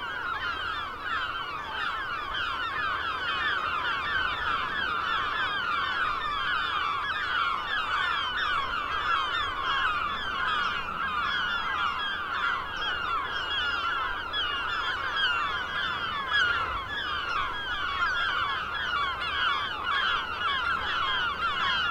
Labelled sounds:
European Herring Gull (Larus argentatus)